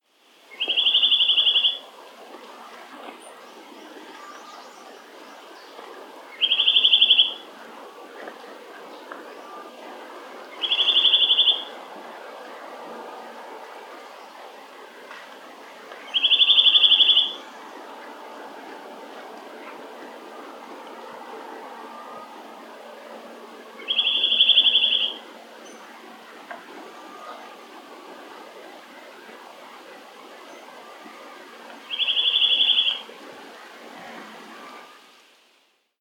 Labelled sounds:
White-tailed Nuthatch (Sitta himalayensis)
- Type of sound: call
- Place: Pelling, West Sikkim, Sikkim, India
- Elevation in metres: 1300
- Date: 2022-04-27 10:00